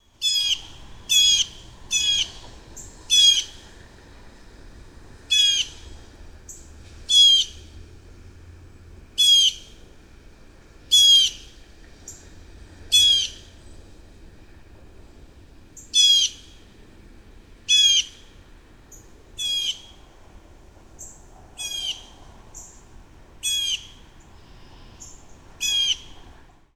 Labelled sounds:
Blue Jay (Cyanocitta cristata)
- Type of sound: call
- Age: adult
- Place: Upper Queen's Park Stratford (near Stratford), Perth County, Ontario, Canada
- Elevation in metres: 360
- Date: 2019-04-12 13:00
- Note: Homemade parabolic using EM172s